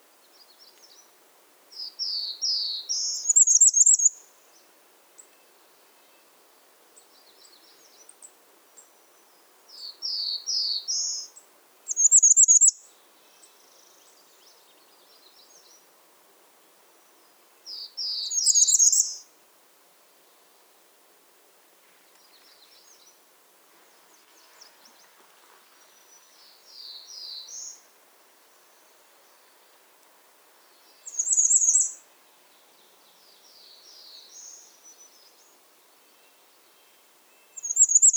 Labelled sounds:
Bay-breasted Warbler (Setophaga castanea)
- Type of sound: song